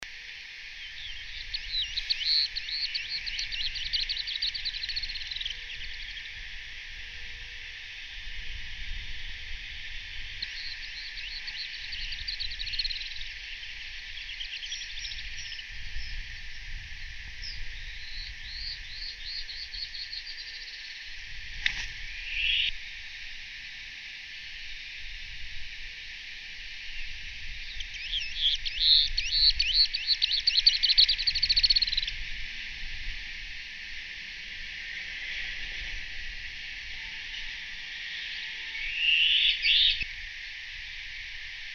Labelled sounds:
Junin Canastero (Asthenes virgata)
- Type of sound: call, song
- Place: Yauli, Junín, Peru
- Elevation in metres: 4100
- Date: 2011-01-10 14:30